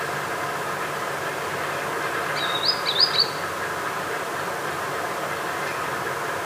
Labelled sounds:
Green Sandpiper (Tringa ochropus)
- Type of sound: nocturnal flight call
- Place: Montpellier, Hérault, Occitanie, France
- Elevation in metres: 40
- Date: 2022-04-10 02:48